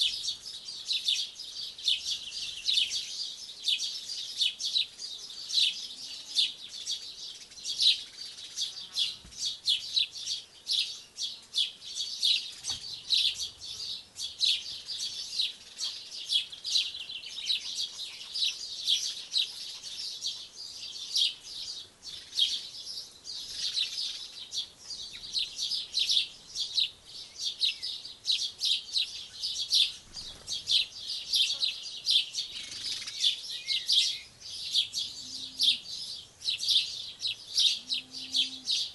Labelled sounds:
House Sparrow (Passer domesticus)